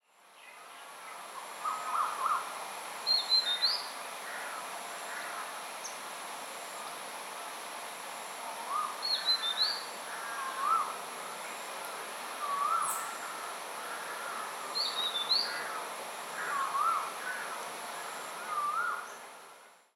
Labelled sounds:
Grey-headed Canary-flycatcher (Culicicapa ceylonensis)
- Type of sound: subsong
- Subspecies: calochrysea
- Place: Queen Sirikit Park (near Bangkok), Chatuchak, Bangkok, Thailand
- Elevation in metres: 0
- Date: 2023-11-12 07:30